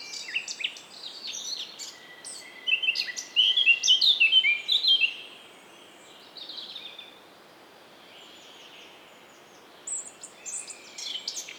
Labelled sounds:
Eurasian Blackcap (Sylvia atricapilla)
- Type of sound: song